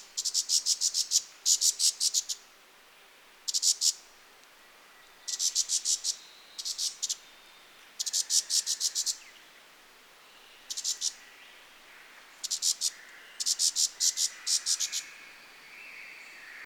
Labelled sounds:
White-browed Scrubwren (Sericornis frontalis)
- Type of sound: call